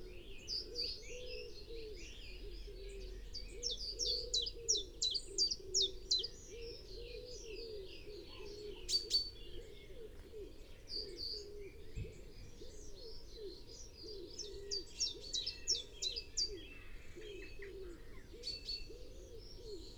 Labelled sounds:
Common Chiffchaff (Phylloscopus collybita)
- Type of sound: song